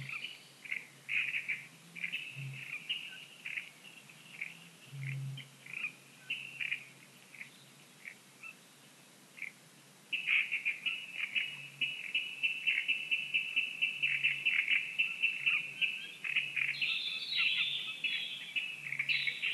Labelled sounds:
Water Rail (Rallus aquaticus)
- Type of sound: song